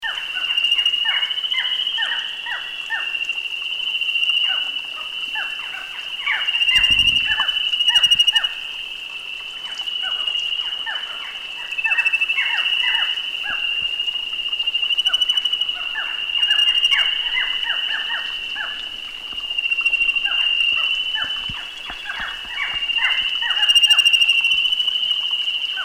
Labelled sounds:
White-tipped Quetzal (Pharomachrus fulgidus)
- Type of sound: call
- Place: road towards San Lorenzo ridge, above El Dorado, Santa Marta, Magdalena, Colombia
- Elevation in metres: 2300
- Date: 2022-03-14 10:00